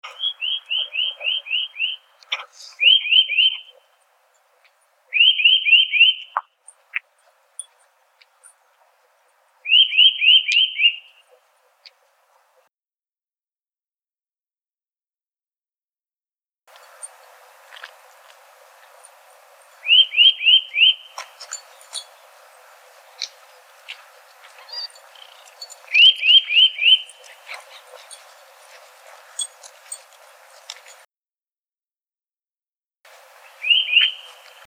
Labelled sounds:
Eurasian Nuthatch (Sitta europaea)
- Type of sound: song
- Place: East of AWO-Wohnheim, Haunstetten Ost - & here Augsburger Stadtwald, Germany
- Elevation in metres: 500
- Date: 2018-01-11 10:00